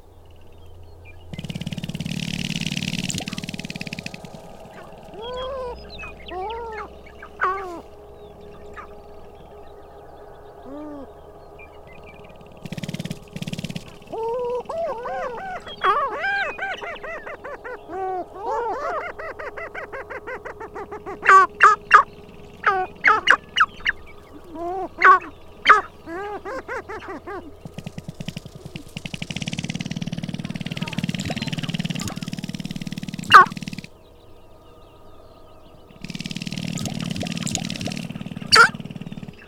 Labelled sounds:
Sharp-tailed Grouse (Tympanuchus phasianellus)